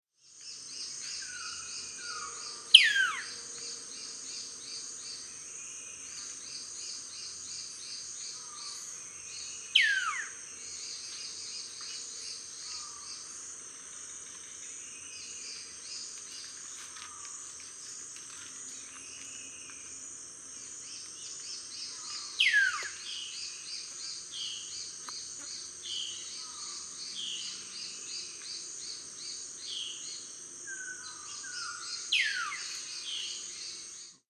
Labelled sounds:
Cocoa Woodcreeper (Xiphorhynchus susurrans)